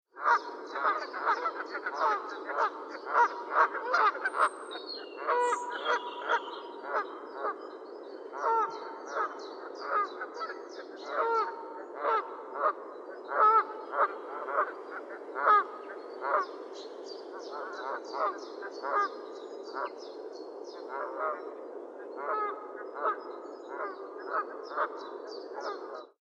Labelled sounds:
Canada Goose (Branta canadensis)
- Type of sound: call
- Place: Kalmthoutse Heide, Antwerpen, Belgium
- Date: 2007-03-31 09:50